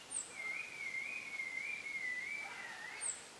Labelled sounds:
Rufous-browed Peppershrike (Cyclarhis gujanensis)
- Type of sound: call
- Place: Feliz Natal, Fazenda Bahia, Mato Grosso, Brazil
- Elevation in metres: 360
- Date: 2023-02-22 9:16